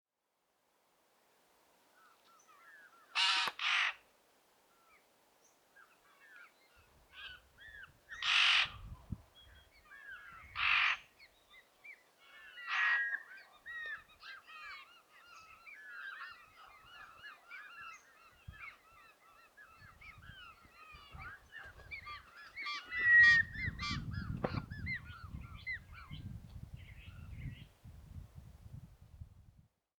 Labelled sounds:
White-winged Chough (Corcorax melanorhamphos)
- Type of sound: alarm call
- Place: Monarto Woodlands, The Rural City of Murray Bridge, South Australia, Australia
- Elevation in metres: 200
- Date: 2020-07-26 11:45
- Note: While watching a group of about 15 birds, an individual stumbled upon me and gave an alarm call. The rest of the group then joined in and started chattering to each other. Amplification Peak -3.0dB, High Pass Filter 12dB 300Hz, Noise Reduction 12dB 300Hz. Some wind noise toward end of recording and very faint dog barks in background